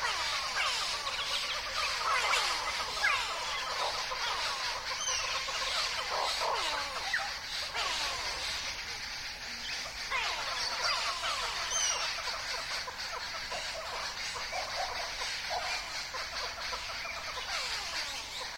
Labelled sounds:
Arrow-marked Babbler (Turdoides jardineii)
- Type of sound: alarm call